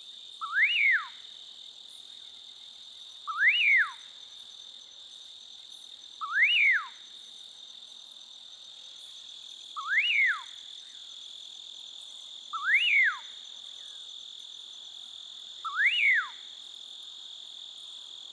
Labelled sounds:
Pauraque (Nyctidromus albicollis)
- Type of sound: song